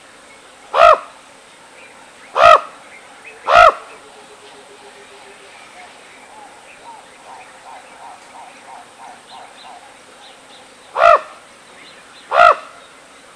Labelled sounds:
White-necked Raven (Corvus albicollis)
- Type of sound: call
- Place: Udekwa Ranger post, Udzungwa mts, Tanzania
- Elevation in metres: 1449
- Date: 2018-10-31 06:14
- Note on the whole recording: Volume increase